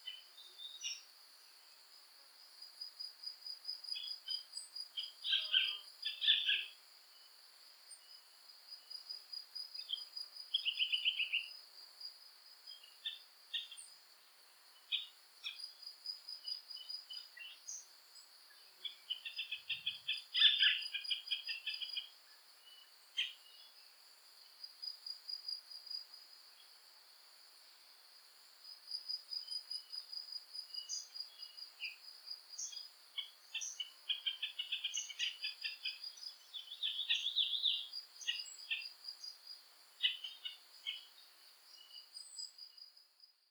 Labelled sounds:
Crested Treeswift (Hemiprocne coronata)
- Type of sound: call